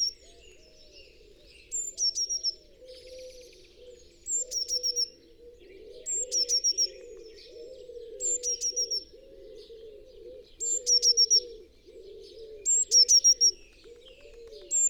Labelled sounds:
Eurasian Blue Tit (Cyanistes caeruleus)
- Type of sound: call